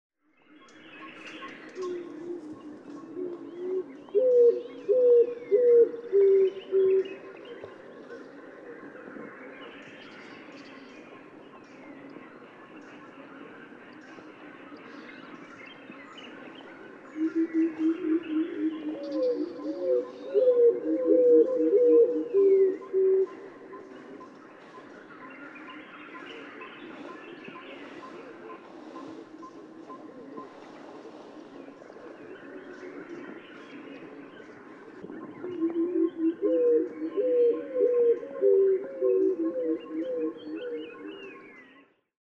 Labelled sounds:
Western Bronze-naped Pigeon (Columba iriditorques)